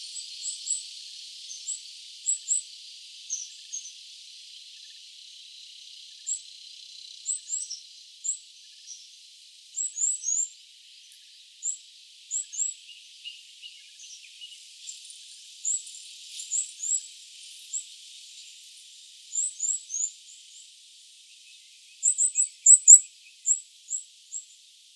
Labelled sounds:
Red-cheeked Cordon-bleu (Uraeginthus bengalus)
- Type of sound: call
- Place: Research Flats on campus, University of Dar es salaam, Tanzania
- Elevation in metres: 100
- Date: 2018-10-27 14:36
- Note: Volume increase and aggressive high pass filter applied using Audacity. Walked and recorded with no bins - had them down as blue (angolensis) - but comparing recorded sound (used XC as source for comparing) they fit best with red-cheeked